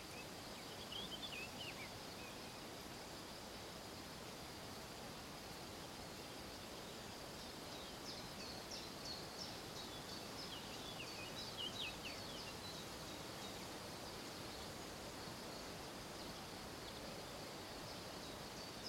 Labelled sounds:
Eurasian Blackcap (Sylvia atricapilla)
- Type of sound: song